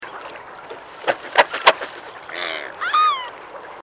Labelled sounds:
Mute Swan (Cygnus olor)
- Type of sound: wings
- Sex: male
- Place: Middle Vistula, Tarchomin, Warsaw, Poland
- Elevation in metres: 70
- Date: 2012-12-20 12:00
- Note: Domination - stand up position with wing beats